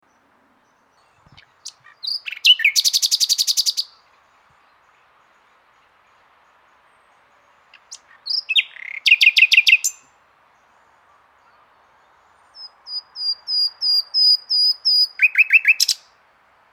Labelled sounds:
Common Nightingale (Luscinia megarhynchos)
- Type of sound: song
- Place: Sashul, Knokke-Heist, West-Vlaanderen, Vlaanderen, Belgium
- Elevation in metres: 10
- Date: 2015-05-10